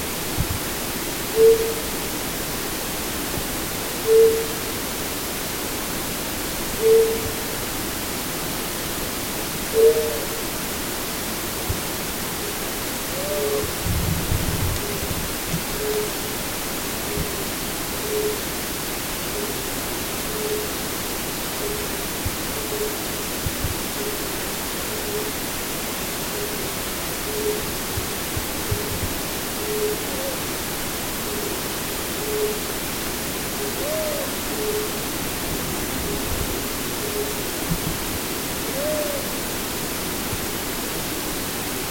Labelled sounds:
Flammulated Owl (Psiloscops flammeolus)
- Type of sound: call